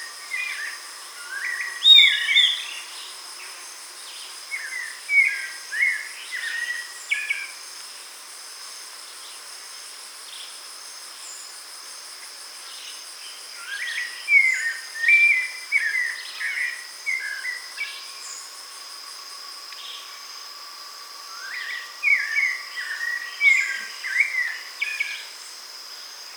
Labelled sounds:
White-necked Thrush (Turdus albicollis)
- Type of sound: song